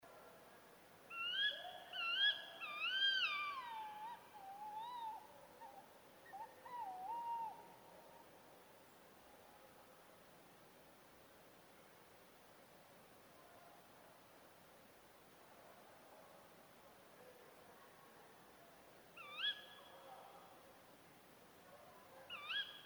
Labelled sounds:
Tawny Owl (Strix aluco)
- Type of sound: call
- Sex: female
- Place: Gmina Stegna (near Mikoszewo), Powiat nowodworski, Pomorskie, Poland
- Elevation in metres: 0
- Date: 2023-09-16 03:00